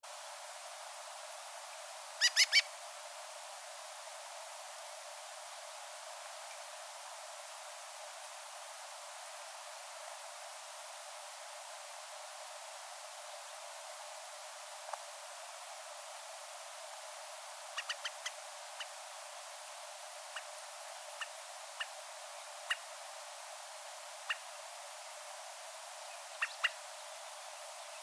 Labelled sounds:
Black-throated Thrush (Turdus atrogularis)
- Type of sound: call
- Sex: male
- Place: Zhabagly, Tulkibas, South Kazakhstan, Kazakhstan
- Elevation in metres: 1900
- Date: 2014-05-14 04:30